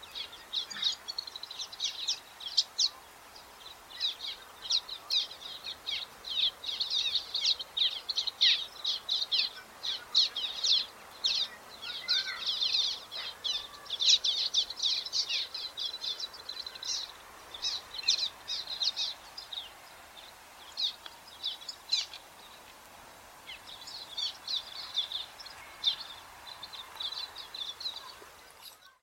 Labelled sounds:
Common Waxbill (Estrilda astrild)
- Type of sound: call